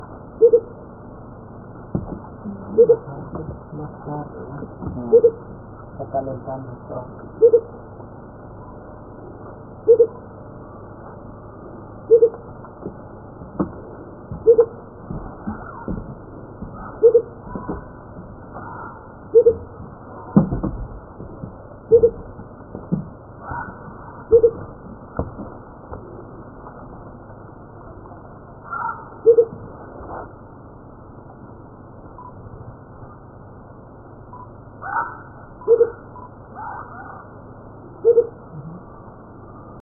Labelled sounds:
Rufous Motmot (Baryphthengus martii)
- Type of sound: call
- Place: Tambopata, Madre de Dios, Peru
- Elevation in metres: 200
- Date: 2018-10-13 07:00